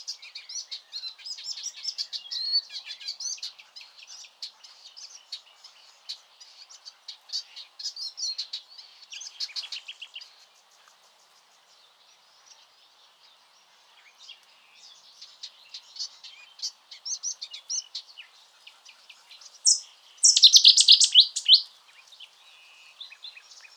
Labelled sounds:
Western Olivaceous Warbler (Iduna opaca)
- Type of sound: song